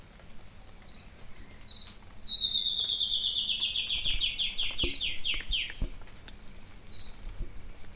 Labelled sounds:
White-bellied Antbird (Myrmeciza longipes)
- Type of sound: song
- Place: Guaduas, Cundinamarca, Colombia
- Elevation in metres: 850
- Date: 2017-02-12 10:00
- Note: One individual was heard on forest interior of secondary vegetation probably singing from undergrown. Recording distance was probably 10 meters